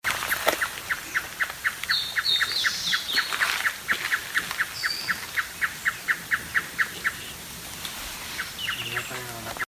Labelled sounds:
Blackish Tapaculo (Scytalopus latrans)
- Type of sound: song
- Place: Reserva Rio Blanco, Aguas de Manizales, Manizales, Colombia
- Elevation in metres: 2600
- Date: 2016-10-25 08:00
- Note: Within dense underbrush about 20ft from the trail. Amplified and high pass filter with Audacity